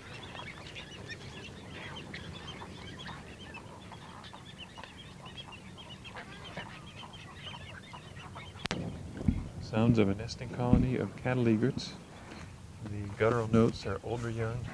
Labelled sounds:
Western Cattle Egret (Bubulcus ibis)
- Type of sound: song